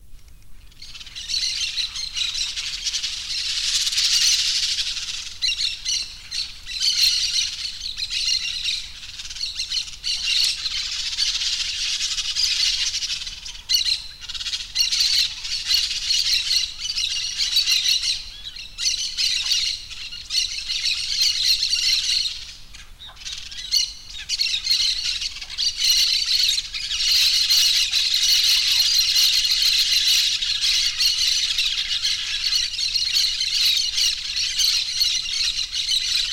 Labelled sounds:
Yellow-chevroned Parakeet (Brotogeris chiriri)
- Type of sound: call
- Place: Serra da Canastra, Minas Gerais, Brazil
- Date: 2004-08-02 06:30
- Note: ID certainty 100%. (Archiv. tape 329 side A track 17 seq. A)